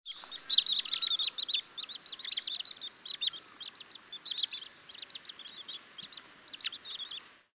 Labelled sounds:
Wood Sandpiper (Tringa glareola)
- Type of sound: call
- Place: Bilen Lodge area, Ethiopia
- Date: 2015-12-06 15:00